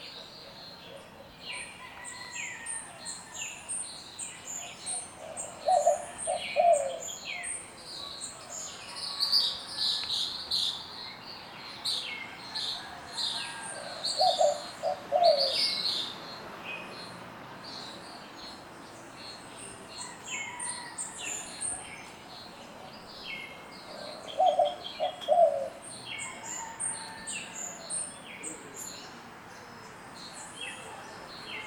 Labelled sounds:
White-winged Dove (Zenaida asiatica)